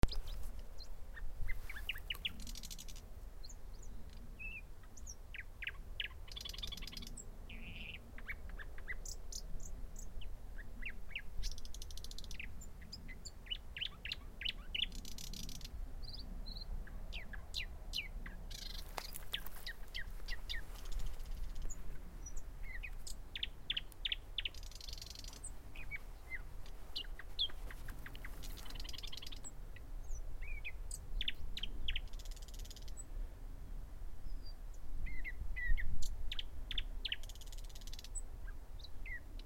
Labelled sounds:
Thrush Nightingale (Luscinia luscinia)
- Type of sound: song
- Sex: male
- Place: Spurn Point, East Riding of Yorkshire, England, United Kingdom
- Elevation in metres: 10
- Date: 2021-05-14 06:00